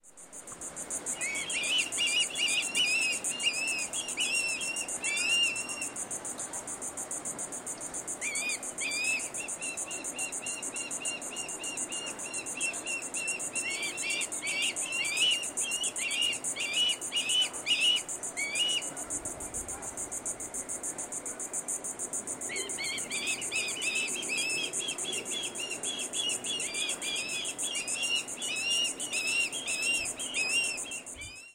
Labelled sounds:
Western Osprey (Pandion haliaetus)
- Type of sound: begging call, call
- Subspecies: carolinensis
- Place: Savannah, Chatham, Georgia, United States
- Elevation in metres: 15
- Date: 2013-06-30 15:30
- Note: Volume increased slightly, fade in and out. Otherwise original. Interaction between near to fledge young and parent birds returning to the nest. The young flapping their wings presumably for attention